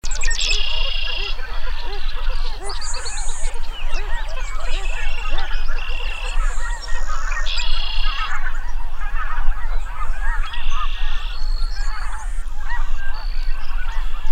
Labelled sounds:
Snow Goose (Anser caerulescens)
- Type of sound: calls in flight
- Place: 3 km south of Fishing Lake, SK, Canada
- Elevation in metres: 3
- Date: 2013-05-19 06:55